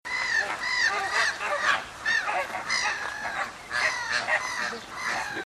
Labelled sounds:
Black-headed Gull (Chroicocephalus ridibundus)
- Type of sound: call
- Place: Zoo (near Heidelberg), Karlsruhe, Baden-Württemberg, Germany
- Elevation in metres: 110
- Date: 2019-07-07 16:27